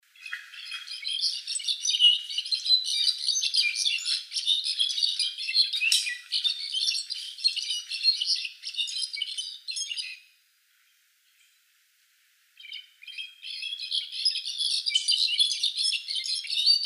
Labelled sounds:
Brown-backed Solitaire (Myadestes occidentalis)
- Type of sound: song
- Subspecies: occidentalis
- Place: REMM-- El Chalate Grande, Sonora, MX, Mexico
- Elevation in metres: 600
- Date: 2014-12-14 08:56